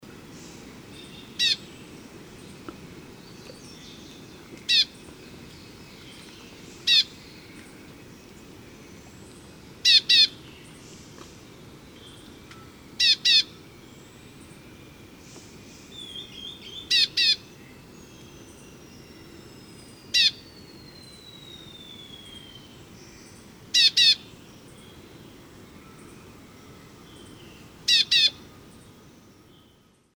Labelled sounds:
Orange-bellied Euphonia (Euphonia xanthogaster)
- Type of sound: call
- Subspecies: xanthogaster
- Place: Boa Nova, BA - wet forest, Brazil
- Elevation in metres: 825
- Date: 2001-11-08 08:25
- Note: Humid forest. Female, collecting nesting material. This is Call A in our DVD-ROM 'Birds of Brazil'